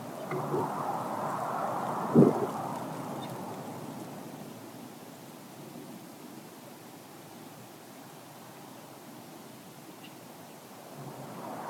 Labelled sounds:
Eurasian Tree Sparrow (Passer montanus)
- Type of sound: call